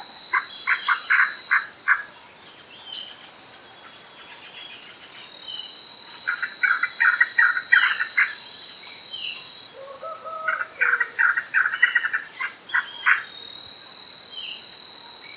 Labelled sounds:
Bananal Antbird (Cercomacra ferdinandi)
- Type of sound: song
- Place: Araguaína, State of Tocantins Campus UFT, Brazil
- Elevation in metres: 260
- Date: 2019-07-19 6:50